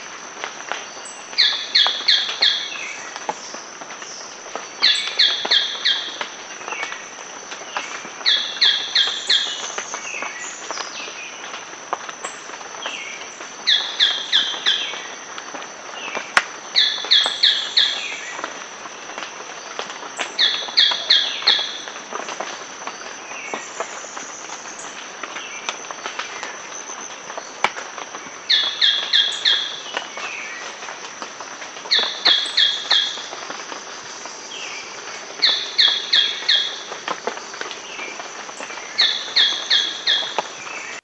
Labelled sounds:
Western Woodhaunter (Automolus virgatus)
- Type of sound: song
- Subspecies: assimilis
- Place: Rio Silanche, Pedro Vicente Maldonado, Pichincha, Ecuador
- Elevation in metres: 400
- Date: 2012-09-05 09:00
- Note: After playback of XC109760. Rather low inside forest. Was moving with an understory flock. Seen well